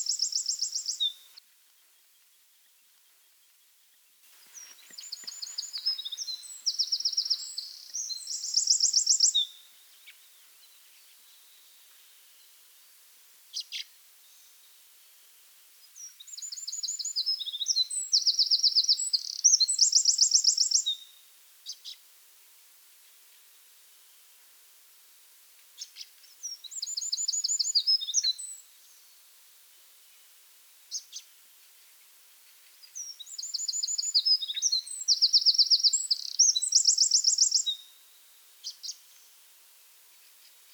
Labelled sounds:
Eurasian Wren (Troglodytes troglodytes)
- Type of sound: song